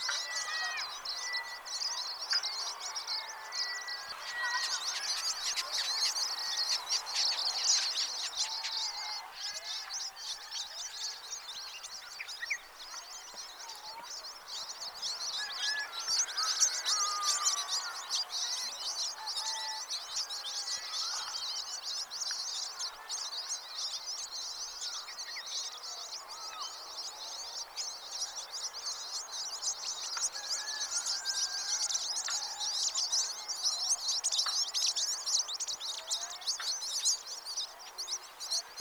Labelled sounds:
Pin-tailed Whydah (Vidua macroura)